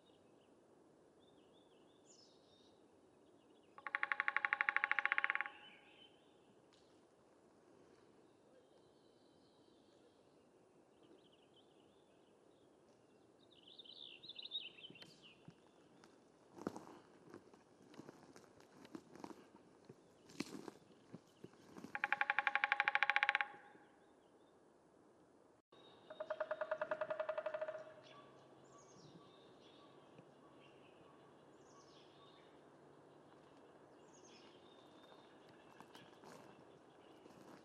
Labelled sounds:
American Three-toed Woodpecker (Picoides dorsalis)
- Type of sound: drumming